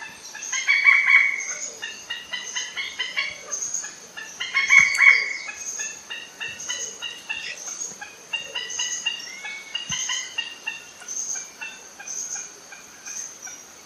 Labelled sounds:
Grey-cowled Wood Rail (Aramides cajaneus)
- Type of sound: alarm call